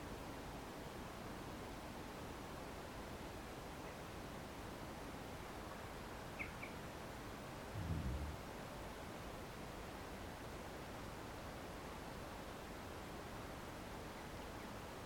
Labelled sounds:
Western Jackdaw (Coloeus monedula)
- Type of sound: nocturnal flight call
- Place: Great Britain (near Wimborne Minster), Dorset, England, United Kingdom
- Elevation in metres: 20
- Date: 2020-09-22 01:30
- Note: Some noise reduction used, recorder was a Zoom H4n pro and a shotgun microphone, recorded ant night at about 1.30am Could anyone point me in the right direction of what species to look at, I though perhaps a water bird as there is a river not that far home having looked at Coot,Moorhen I think I can rule them out? So next thought was perhaps a finch species?